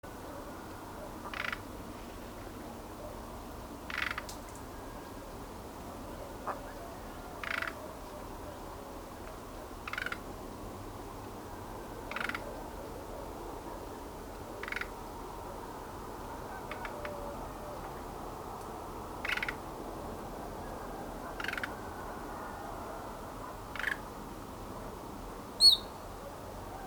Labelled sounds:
Thrush Nightingale (Luscinia luscinia)
- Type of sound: call
- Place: Yashkul', Yashkulsky District, Republic of Kalmykia, Russian Federation
- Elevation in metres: -10
- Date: 2023-09-11 18:30